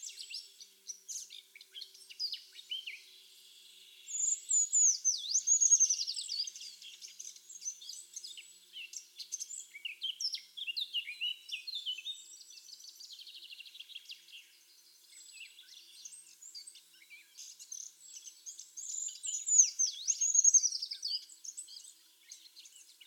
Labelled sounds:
Eurasian Treecreeper (Certhia familiaris)
- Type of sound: song